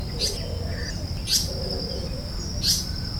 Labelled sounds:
Indian Paradise Flycatcher (Terpsiphone paradisi)
- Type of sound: call
- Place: IIT Madras, Chennai, Tamil Nadu, India
- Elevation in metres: 10
- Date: 2015-10-30 07:00